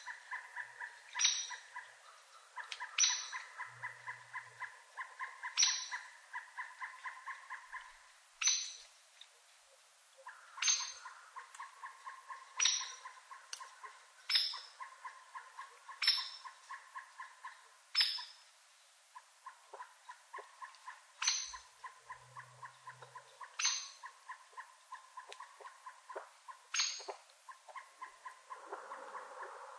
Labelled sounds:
Pileated Woodpecker (Dryocopus pileatus)